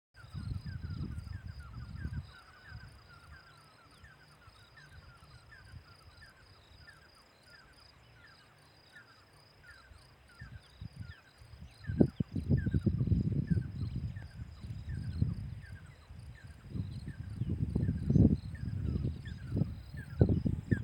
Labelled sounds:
Red-and-yellow Barbet (Trachyphonus erythrocephalus)
- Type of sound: duet
- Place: Osoit, oloitoktok, Kenya
- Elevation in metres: 1400
- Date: 2020-02-03